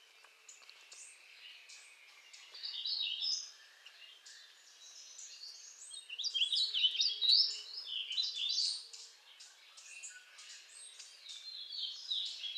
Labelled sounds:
Warbling Vireo (Vireo gilvus)
- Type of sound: song